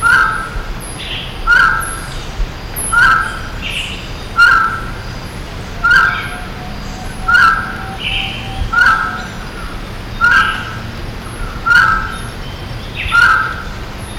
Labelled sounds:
Highland Tinamou (Nothocercus bonapartei)
- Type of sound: song